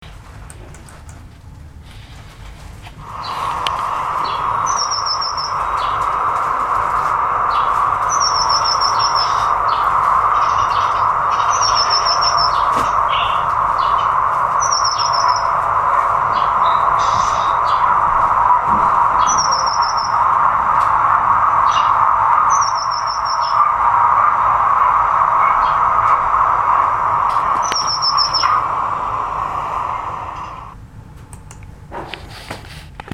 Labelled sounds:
Eurasian Blue Tit (Cyanistes caeruleus)
- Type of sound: song
- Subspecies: raddei
- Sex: male
- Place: Cəngəmiran, Lerik, Ardabil Province, Azerbaijan
- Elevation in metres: 1100
- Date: 2019-04-07 06:00